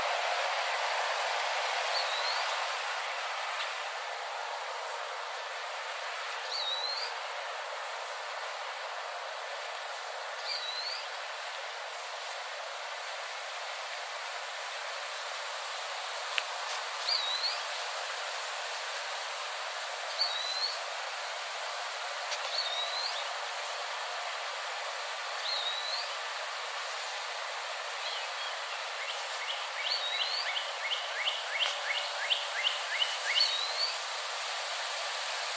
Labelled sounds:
American Goldfinch (Spinus tristis)
- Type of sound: call
- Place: Dover, Kent County, Delaware, United States
- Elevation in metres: 10
- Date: 2016-07-04 13:00